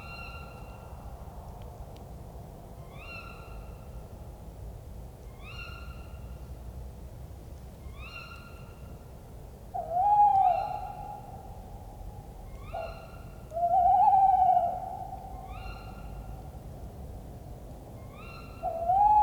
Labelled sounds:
Tawny Owl (Strix aluco)